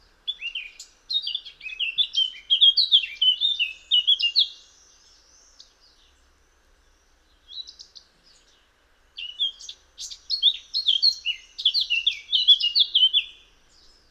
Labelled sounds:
Eurasian Blackcap (Sylvia atricapilla)
- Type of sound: song
- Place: Saint-Bauzille-de-Putois, Hérault, Occitanie, France
- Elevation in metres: 140
- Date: 2019-05-13 08:00
- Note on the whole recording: wildtronics mono amplified tascam DR05 windy morning